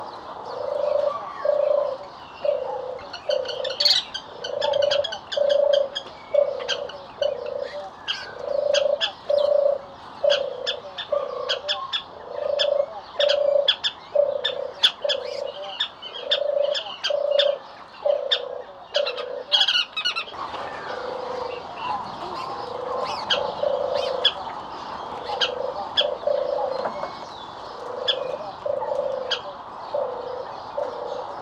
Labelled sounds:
European Turtle Dove (Streptopelia turtur)
- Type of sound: song
- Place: doñana visitable, sevilla, andalucía, Spain
- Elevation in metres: 0
- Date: 2018-05-27 06:30